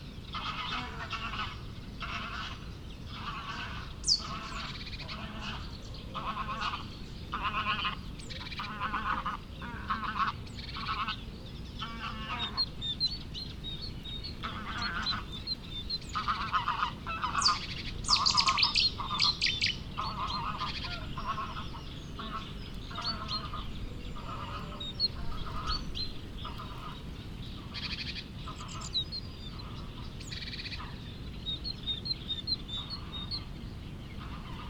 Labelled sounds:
Greylag Goose (Anser anser)